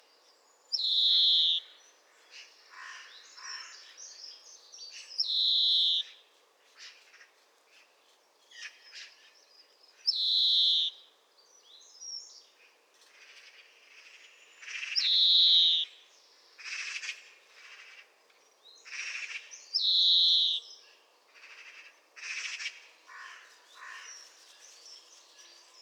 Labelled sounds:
European Greenfinch (Chloris chloris)
- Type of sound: song
- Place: Ville-d'Avray, Hauts-de-Seine, Île-de-France, France
- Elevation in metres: 130
- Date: 2020-03-24 06:30